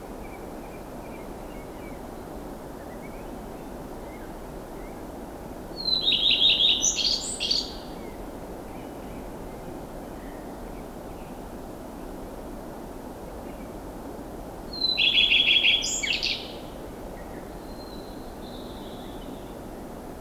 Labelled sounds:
Common Redstart (Phoenicurus phoenicurus)
- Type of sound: song